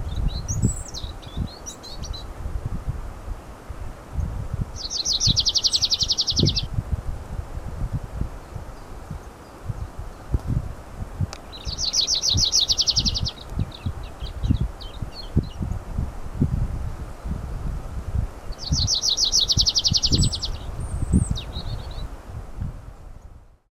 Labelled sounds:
Tree Pipit (Anthus trivialis)
- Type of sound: song